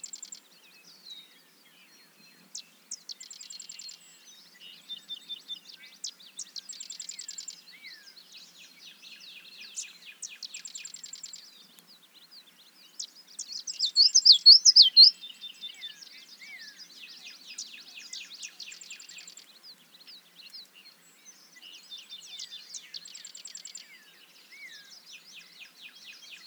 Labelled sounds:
Common Yellowthroat (Geothlypis trichas)
- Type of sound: song